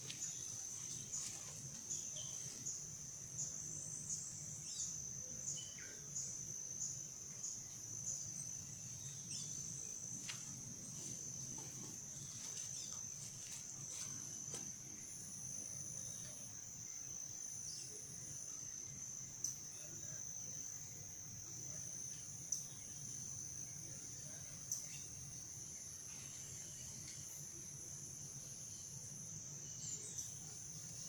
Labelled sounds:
Black-throated Mango (Anthracothorax nigricollis)
- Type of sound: call
- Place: Parque Zoobotânico da Universidade Federal do Acre, Brazil
- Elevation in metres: 160
- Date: 2017-05-30 07:56